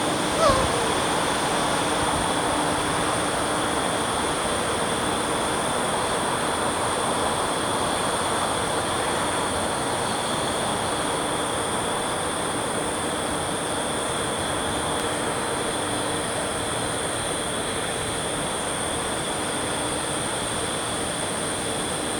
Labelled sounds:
Spotted Wood Owl (Strix seloputo)
- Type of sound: call
- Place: National University of Singapore, Singapore
- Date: 2021-08-25 22:23